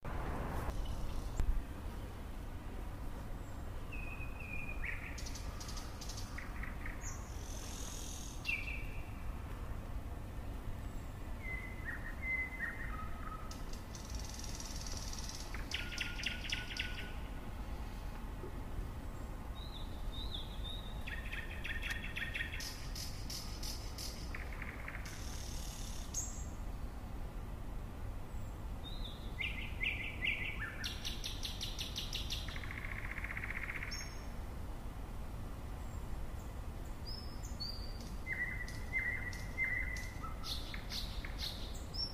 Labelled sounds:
Thrush Nightingale (Luscinia luscinia)
- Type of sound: song
- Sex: male
- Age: adult
- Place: Zamoskvorech'ye (near Moskva), Moskva, Moscow, Russian Federation
- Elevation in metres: 130
- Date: 2020-05-10 02:00